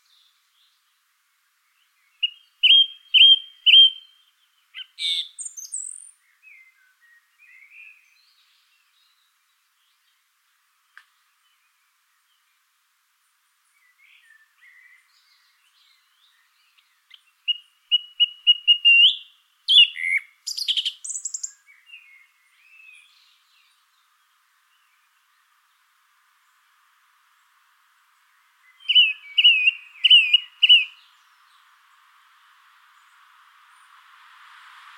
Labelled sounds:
Song Thrush (Turdus philomelos)
- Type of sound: song